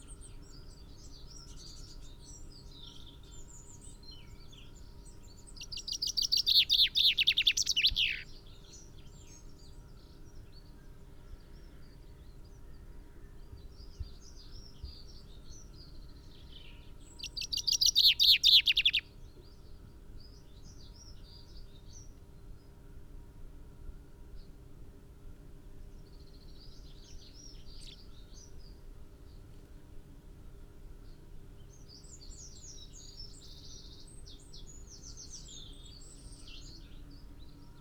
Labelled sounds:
Common Chaffinch (Fringilla coelebs)
- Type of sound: song